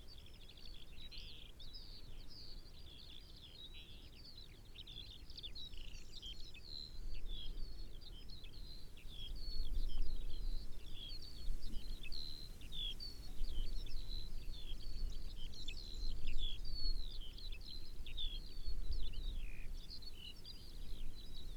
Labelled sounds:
Eurasian Skylark (Alauda arvensis)
- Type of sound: song